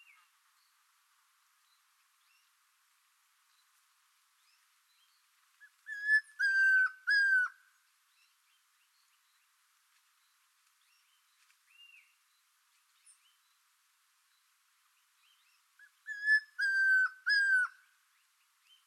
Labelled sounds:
Chestnut-crowned Antpitta (Grallaria ruficapilla)
- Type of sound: song